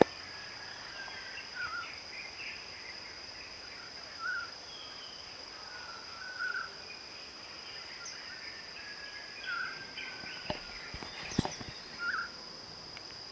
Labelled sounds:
Equatorial Akalat (Sheppardia aequatorialis)
- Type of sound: song
- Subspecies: aequatorialis
- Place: Kakamega Forest, Kenya
- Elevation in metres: 1600
- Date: 2023-04-13 16:30